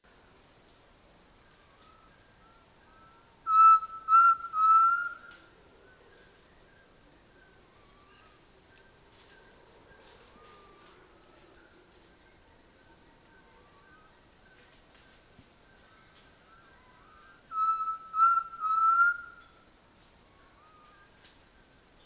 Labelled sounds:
Undulated Tinamou (Crypturellus undulatus)
- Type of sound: song
- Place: Centro de Investigaciones Ecológicas La Macarena. Río Duda, Macarena, Meta, Colombia
- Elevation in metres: 500
- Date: 2003-02-14